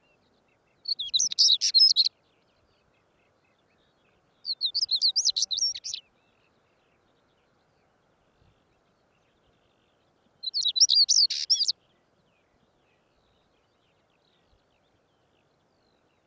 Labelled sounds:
Siberian Stonechat (Saxicola maurus)
- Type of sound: song
- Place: Urzhar District, East Kazakhstan Region, Kazakhstan
- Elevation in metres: 600
- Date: 2014-05-19 07:15